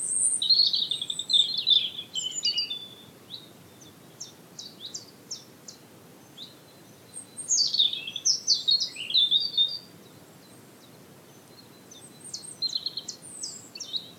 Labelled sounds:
European Robin (Erithacus rubecula)